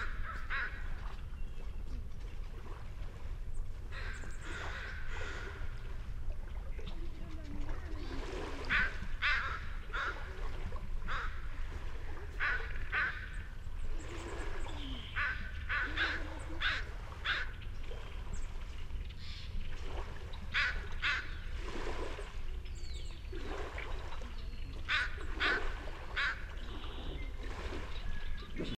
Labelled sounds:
American Crow (Corvus brachyrhynchos)
- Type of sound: call